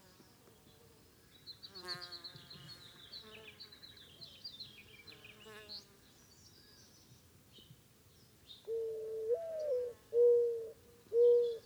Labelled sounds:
Mourning Dove (Zenaida macroura)
- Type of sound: song